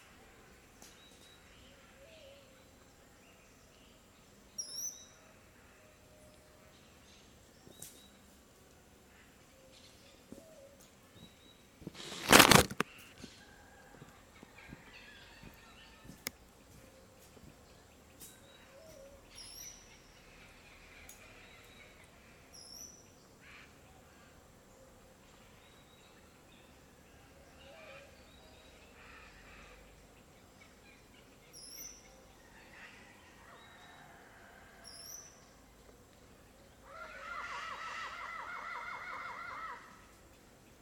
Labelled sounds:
Ochre-lored Flatbill (Tolmomyias flaviventris)
- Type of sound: song